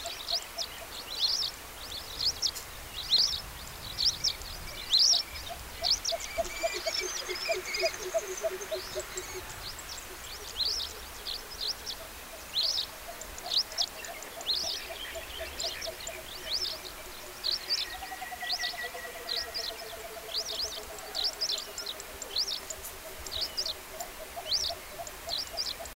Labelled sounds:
Madagascar Lark (Eremopterix hova)
- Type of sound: song